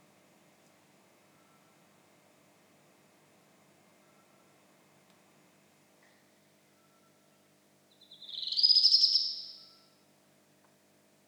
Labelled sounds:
Black Redstart (Phoenicurus ochruros)
- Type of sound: song